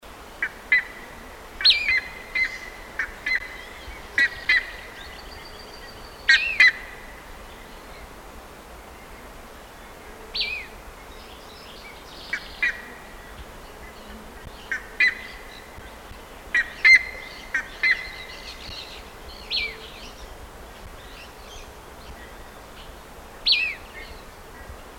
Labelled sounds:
Buff-necked Ibis (Theristicus caudatus)
- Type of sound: flight call
- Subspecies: hyperorius
- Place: Salta: Aguas Calientes, Reserva Nacional Pizarro, Argentina
- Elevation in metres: 550
- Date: 2019-10-19 08:30
- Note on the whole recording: 5 birds soaring